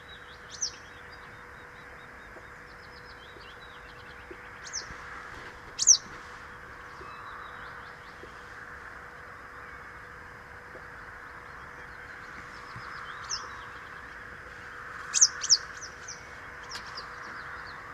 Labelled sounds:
Western Yellow Wagtail (Motacilla flava)
- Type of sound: call, flight call
- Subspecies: thunbergi
- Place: TISNES, TROMSOE, Norway
- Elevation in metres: 5
- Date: 2014-05-23 06:30